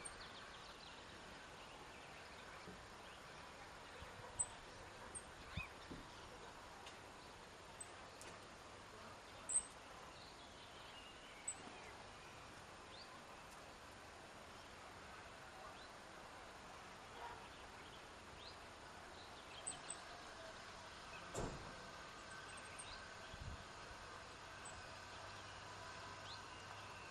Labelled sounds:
Song Thrush (Turdus philomelos)
- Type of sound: song